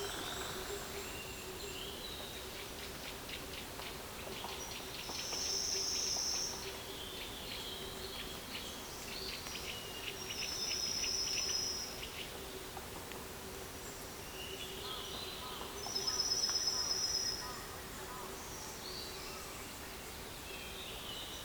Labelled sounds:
Pale-legged Leaf Warbler (Phylloscopus tenellipes)
- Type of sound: song